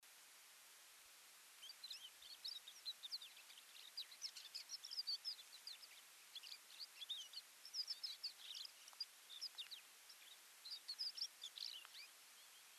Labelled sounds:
Atlantic Canary (Serinus canaria)
- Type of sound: song
- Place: Ribeiras (near Santo Amaro), Lajes do Pico, Açores, Portugal
- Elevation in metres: 950
- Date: 2023-08-14 14:57